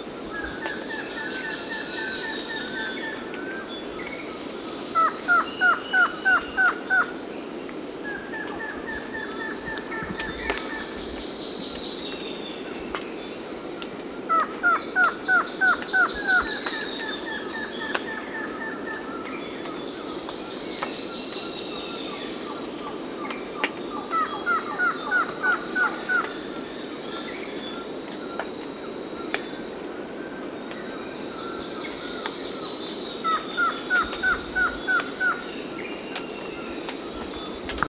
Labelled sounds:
White-shouldered Antshrike (Thamnophilus aethiops)
- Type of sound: song